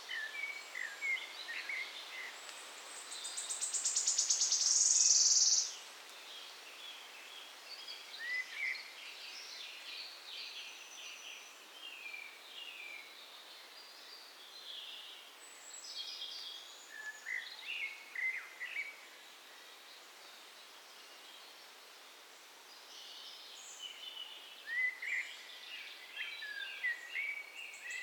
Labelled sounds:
Wood Warbler (Phylloscopus sibilatrix)
- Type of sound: song
- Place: Arrondissement de Cherbourg (near Saussemesnil), Manche, Normandy, France
- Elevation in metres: 130
- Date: 2022-05-17 20:00